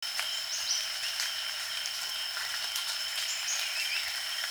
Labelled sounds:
Plain Xenops (Xenops minutus)
- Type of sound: call
- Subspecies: alagoanus
- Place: PE-035 (near Itapissuma), Itapissuma, Pernambuco, Brazil
- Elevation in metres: 10
- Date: 2020-10-17 14:30